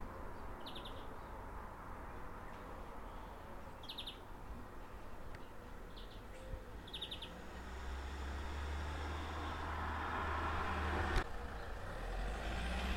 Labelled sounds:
European Greenfinch (Chloris chloris)
- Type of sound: call
- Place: Tarragonès (near Cambrils), Tarragona, Catalunya, Spain
- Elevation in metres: 30
- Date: 2020-05-09 11:30
- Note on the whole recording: two greenfinches